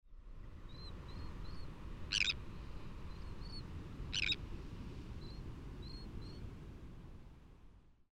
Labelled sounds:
Sandwich Tern (Thalasseus sandvicensis)
- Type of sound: call
- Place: Syracuse, Province of Syracuse, Sicily, Italy
- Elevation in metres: 10
- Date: 2015-10-04 17:00